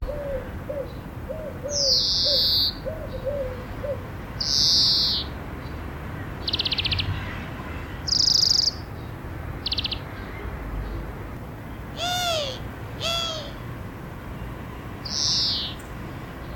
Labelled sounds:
European Greenfinch (Chloris chloris)
- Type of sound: song
- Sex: male
- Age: adult
- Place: Târgu Mureș, Municipiul Târgu - Mureș, Județul Mureș, Romania
- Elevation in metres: 300
- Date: 2022-03-25 07:15